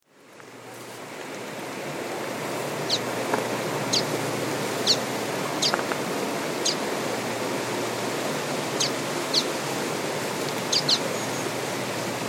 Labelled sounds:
Common Waxbill (Estrilda astrild)
- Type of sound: call, song
- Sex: male
- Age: adult
- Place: Pinal do marqués, Brañas de Laíño, Dodro, A Coruña, Galicia, Spain
- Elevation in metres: 10
- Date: 2020-09-24 13:30